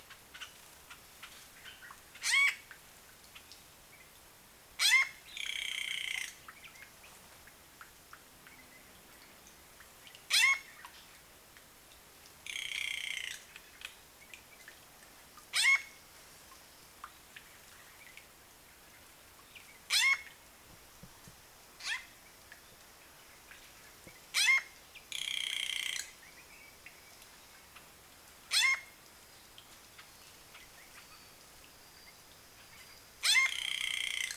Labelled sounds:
Racket-tailed Treepie (Crypsirina temia)
- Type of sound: call
- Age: adult
- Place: eBird hotspot Wat Tham Prathun (Tham Prathun Temple), Chonburi, Thailand
- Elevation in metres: 170
- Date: 2023-06-15 12:30
- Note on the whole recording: Recorded with my ZOOM H5 Handy Recorder and High Pass Filter applied with Audacity. Sitting at the bird hide at Wat Tham Prathun (วัดถ้ำประทุน) One bird sitting on a branch making sound. Another bird lands one meter away and start making small noises and moving closer to the other bird. Sitting next to each other and it looks like they are flirting